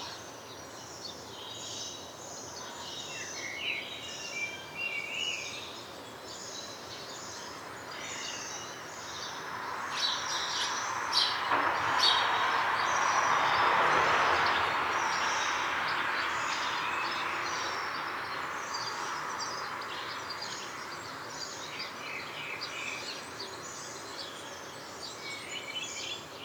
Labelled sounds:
European Serin (Serinus serinus)
- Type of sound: song